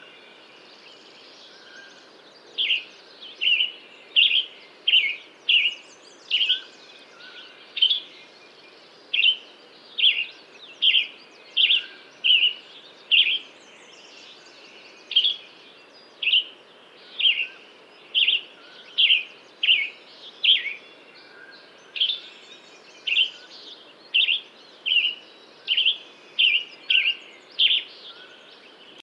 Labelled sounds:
Western Tanager (Piranga ludoviciana)
- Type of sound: song